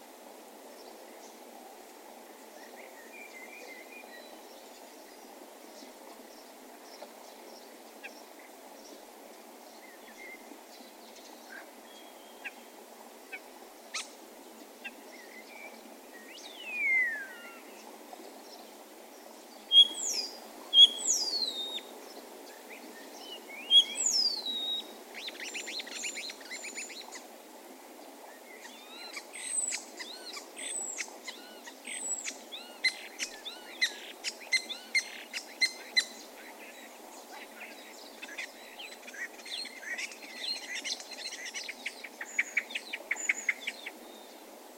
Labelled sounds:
Common Starling (Sturnus vulgaris)